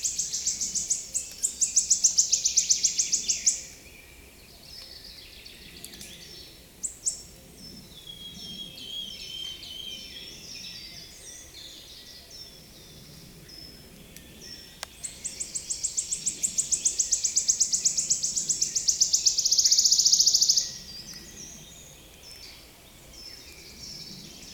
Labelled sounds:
Wood Warbler (Phylloscopus sibilatrix)